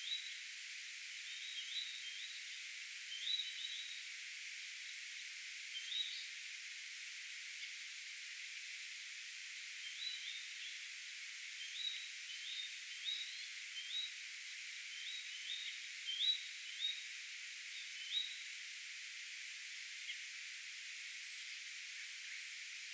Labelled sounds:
Eurasian Siskin (Spinus spinus)
- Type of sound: call